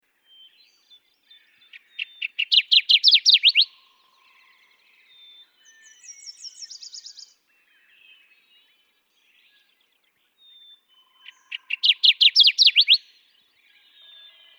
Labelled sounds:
Kirtland's Warbler (Setophaga kirtlandii)
- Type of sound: song
- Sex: male
- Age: adult
- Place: Goose Creek Rd, Grayling, Crawford County, Michigan, United States
- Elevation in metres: 360
- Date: 2021-05-30 06:42
- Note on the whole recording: Natural vocalizations from a male singing from a taller jack pine approximately 5m above ground, and slowly making its way up the tree to approximately 15m before switching to a second jack pine. Preening and foraging in between songs throughout the recording. The Nashville warbler heard throughout in the background was approximately 12m above ground in the second pine, and so can be heard more loudly when it and the Kirtland's overlapped while foraging in the same area of the same pine